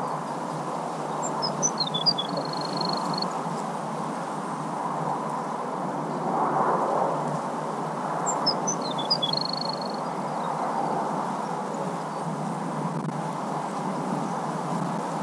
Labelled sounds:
Baird's Sparrow (Centronyx bairdii)
- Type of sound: song